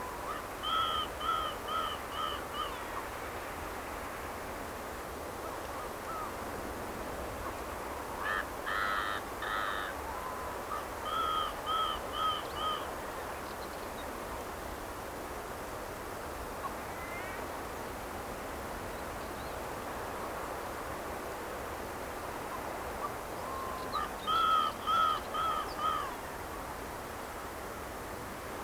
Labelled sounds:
Slender-billed Gull (Chroicocephalus genei)